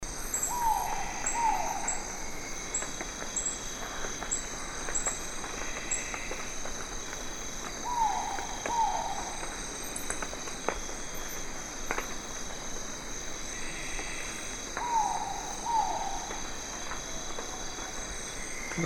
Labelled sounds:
Papuan Boobook (Ninox theomacha)
- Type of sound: song
- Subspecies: theomacha
- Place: Keki Lodge area, Madang Province, Papua New Guinea
- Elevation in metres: 850
- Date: 2015-07-30 05:34
- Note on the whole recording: Two cuts joined. Same bird as XC267835